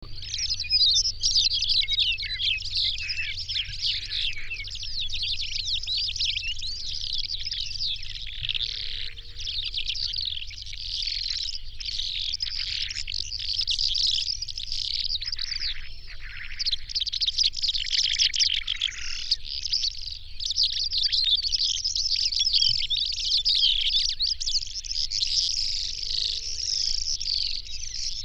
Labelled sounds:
Calandra Lark (Melanocorypha calandra)
- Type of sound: song
- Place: Kakheti, Georgia
- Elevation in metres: 550
- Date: 2009-06-03 11:00
- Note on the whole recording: many ind